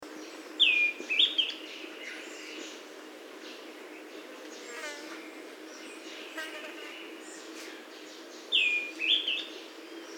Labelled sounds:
Greenish Schiffornis (Schiffornis virescens)
- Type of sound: song?
- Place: Brazil trail between Hotel Donati and Hotel Simon, Itatiaia NP, RJ, Brazil
- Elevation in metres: 800
- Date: 2010-09-02 08:36